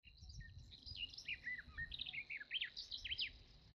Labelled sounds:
Barred Warbler (Curruca nisoria)
- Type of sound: song
- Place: Gmina Goczałkowice-Zdrój (near Zarzecze), cieszyński, śląskie, Poland
- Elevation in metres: 260
- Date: 2016-05-08 07:30
- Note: Is it S. communis, or S. nisoria?